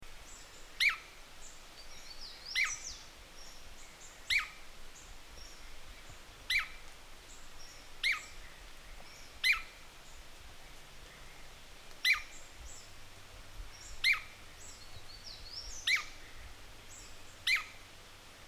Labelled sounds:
Blue Manakin (Chiroxiphia caudata)
- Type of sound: call
- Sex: male
- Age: juvenile
- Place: Monte Alegre, Telêmaco Borba, Paraná, Brazil
- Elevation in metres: 850
- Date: 2012-07-27 07:00
- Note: FNJV 29626 - Casa da Floresta